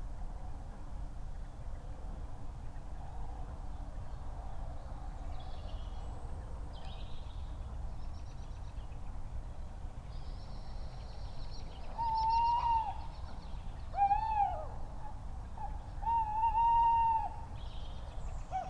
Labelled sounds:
Tawny Owl (Strix aluco)